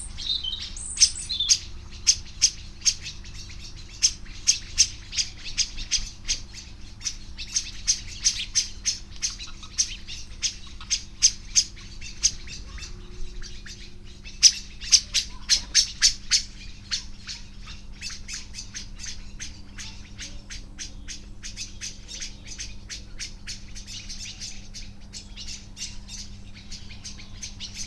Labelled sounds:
Common Blackbird (Turdus merula)